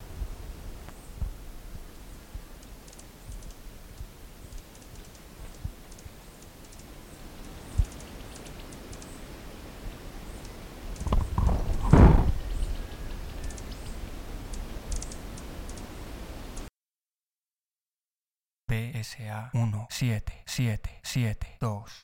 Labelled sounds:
Golden-bellied Starfrontlet (Coeligena bonapartei)
- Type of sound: call
- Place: Santander, San José de Miranda, Alto Onzaga, Colombia
- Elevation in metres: 2500
- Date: 2005-10-04